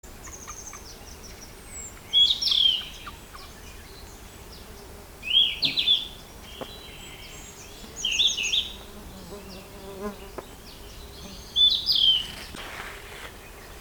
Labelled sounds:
Yellow-rumped Flycatcher (Ficedula zanthopygia)
- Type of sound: song
- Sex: male
- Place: Gornyy Khutor, Chernigovskiy rayon, Primorskiy kray, Russian Federation
- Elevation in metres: 180
- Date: 2015-05-21 10:00